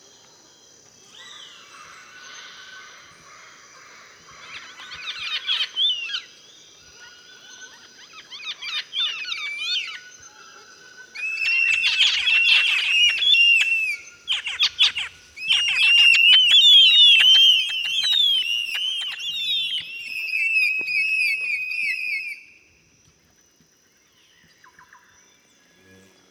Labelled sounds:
Red-fan Parrot (Deroptyus accipitrinus)
- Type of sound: call